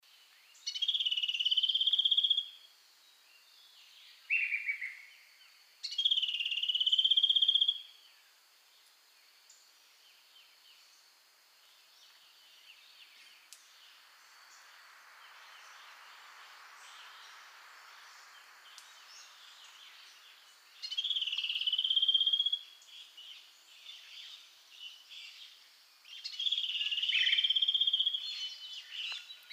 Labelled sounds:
Trilling Gnatwren (Ramphocaenus melanurus)
- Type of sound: song
- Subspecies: rufiventris
- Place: Reserva de la Biosfera Selva el Ocote, Chiapas, Mexico
- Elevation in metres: 800
- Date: 2015-03-20 07:26